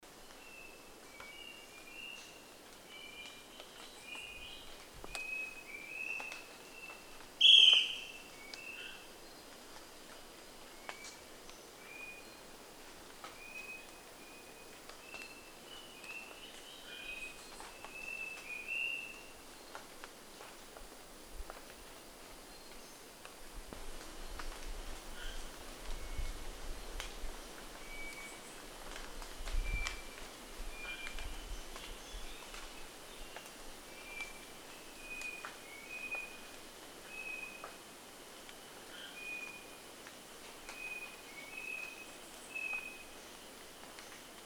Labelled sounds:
Brush Cuckoo (Cacomantis variolosus)
- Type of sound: song
- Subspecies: addendus
- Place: Chupukama Ridge Guadalcanal 1470m, Solomon Islands
- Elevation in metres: 1450
- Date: 2015-09-13 08:06
- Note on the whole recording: Two birds on this track [Thanks to AMNH for allowing me to join their CEPF-funded expedition]